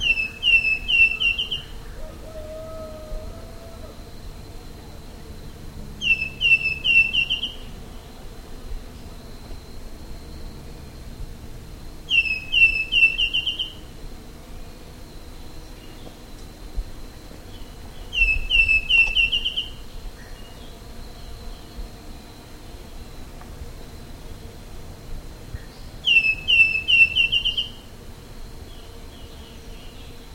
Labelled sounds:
Recurve-billed Bushbird (Clytoctantes alixii)
- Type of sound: song